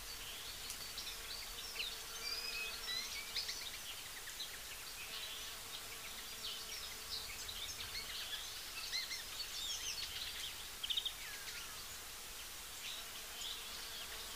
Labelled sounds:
Common Linnet (Linaria cannabina)